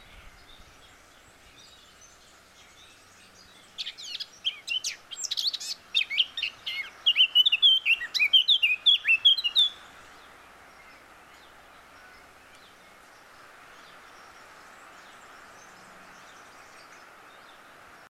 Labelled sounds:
Eurasian Blackcap (Sylvia atricapilla)
- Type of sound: song